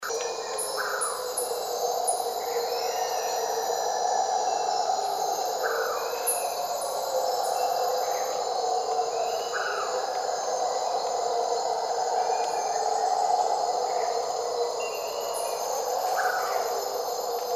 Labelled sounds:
Ocellated Poorwill (Nyctiphrynus ocellatus)
- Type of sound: song
- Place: Belterra, PA - Bacia 307, Brazil
- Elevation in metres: 307
- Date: 2010-11-16 5:41